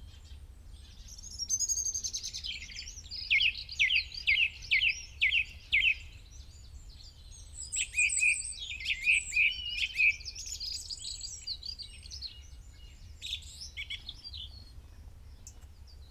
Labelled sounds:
Song Thrush (Turdus philomelos)
- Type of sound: song